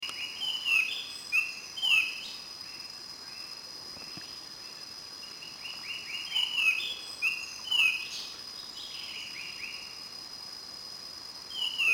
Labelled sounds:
Orange Ground Thrush (Geokichla gurneyi)
- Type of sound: song
- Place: Woodbush Forest Drive, Magoebaskloof, Limpopo, South Africa
- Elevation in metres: 1400
- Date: 2017-12-03 08:30
- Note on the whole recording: A bird singing from forest near a drainage line. There was an immature bird sitting nearby in the undergrowth. The series of repeated whistles given intermittently in the recording (e.g. at 00:36-00:37) is Olive Bush-shrike